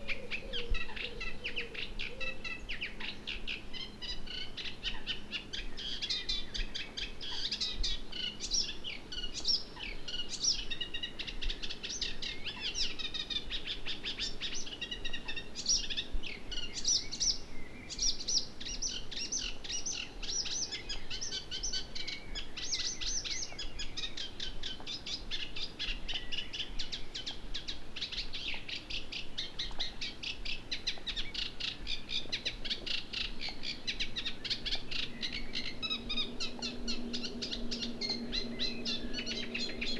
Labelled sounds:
Eurasian Reed Warbler (Acrocephalus scirpaceus)